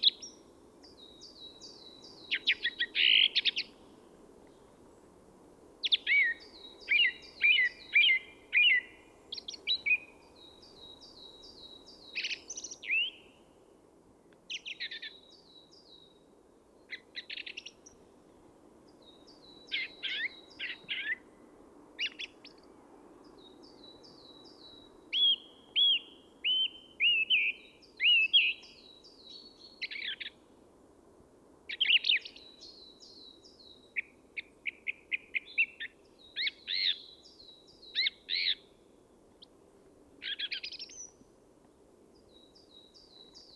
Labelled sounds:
Song Thrush (Turdus philomelos)
- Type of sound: song